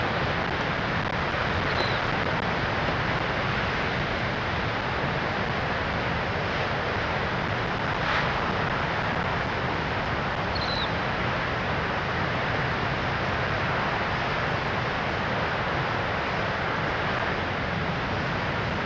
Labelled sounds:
Dunlin (Calidris alpina)
- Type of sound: nocturnal flight call
- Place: Cost ar Reun, Ouessant, Finistère, Bretagne, France
- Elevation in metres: 20
- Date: 2019-09-28 03:00